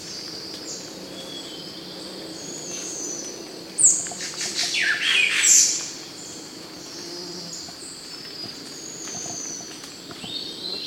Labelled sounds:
Malia (Malia grata)
- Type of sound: song
- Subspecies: stresemanni
- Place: Sulawesi; Lore Lindu NP, on the road to Anaso, Indonesia
- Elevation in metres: 1700
- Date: 2013-09-19 09:00